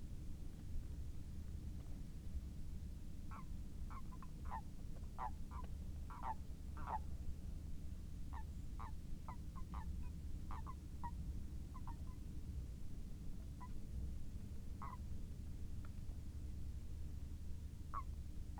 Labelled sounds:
Common Toad (Bufo bufo)
- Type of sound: advertisement call